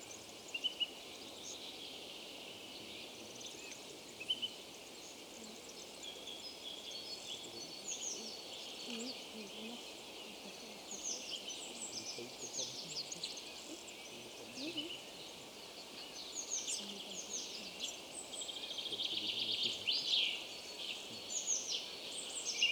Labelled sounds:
Booted Eagle (Hieraaetus pennatus)